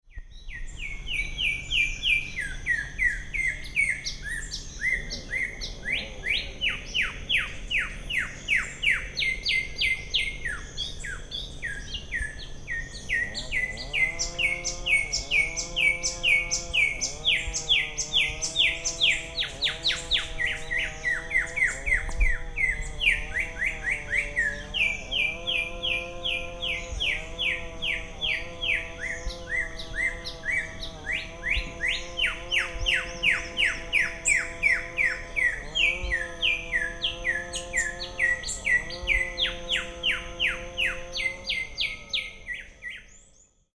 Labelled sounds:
Olive Tanager (Chlorothraupis frenata)
- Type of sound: song
- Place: Tunnel near Tarapoto, San Martin, Peru
- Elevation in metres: 950
- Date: 2008-10-28 10:00
- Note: some unfortunate chainsaw noise in background